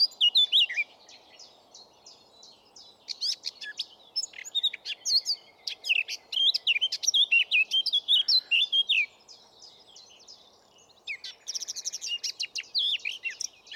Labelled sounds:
Eurasian Blackcap (Sylvia atricapilla)
- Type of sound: song